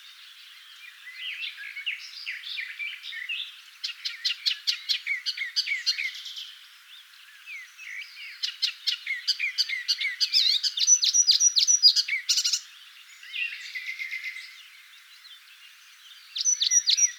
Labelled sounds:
Icterine Warbler (Hippolais icterina)
- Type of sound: song